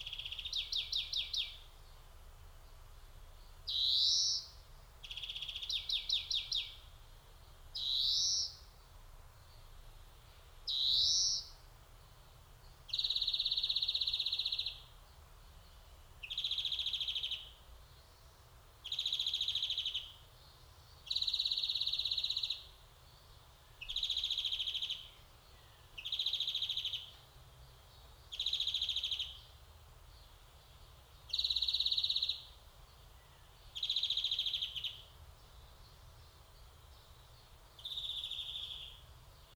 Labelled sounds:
European Greenfinch (Chloris chloris)
- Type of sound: song